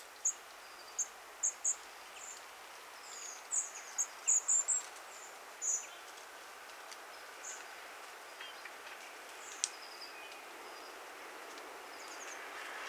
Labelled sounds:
Common Firecrest (Regulus ignicapilla)
- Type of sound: call
- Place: Ushant Airport (near Ushant), Finistere, Brittany, France
- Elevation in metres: 40
- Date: 2021-11-09 09:00